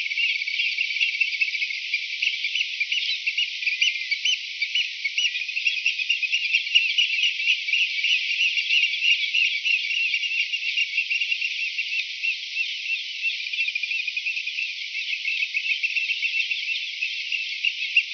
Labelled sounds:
Eurasian Oystercatcher (Haematopus ostralegus)